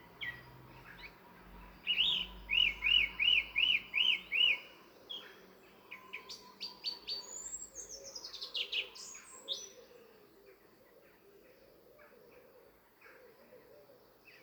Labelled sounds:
Song Thrush (Turdus philomelos)
- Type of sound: song